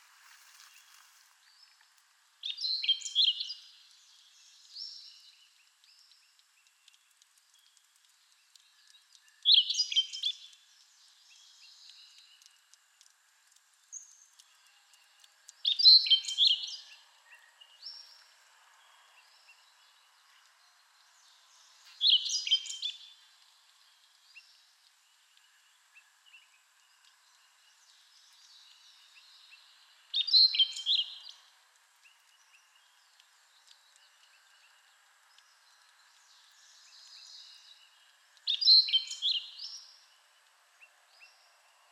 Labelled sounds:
Orange-billed Nightingale-Thrush (Catharus aurantiirostris)
- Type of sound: song